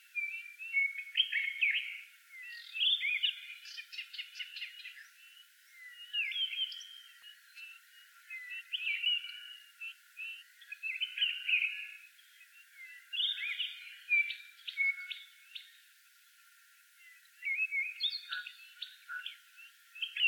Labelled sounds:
Chinspot Batis (Batis molitor)
- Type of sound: song
- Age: adult
- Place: City of Matlosana, Southern DC, North West, South Africa
- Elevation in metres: 1400
- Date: 2020-09-05 07:00
- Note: Bird calling from thorn trees